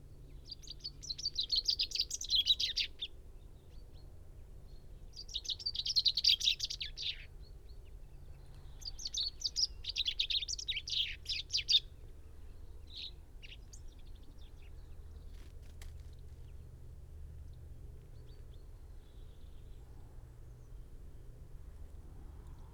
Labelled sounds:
Common Chaffinch (Fringilla coelebs)
- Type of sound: song